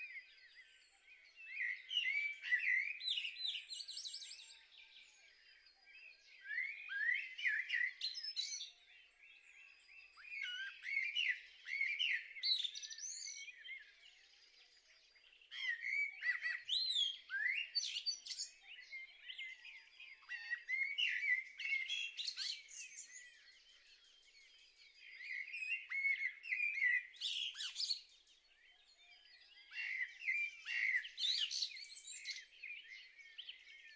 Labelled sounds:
Common Blackbird (Turdus merula)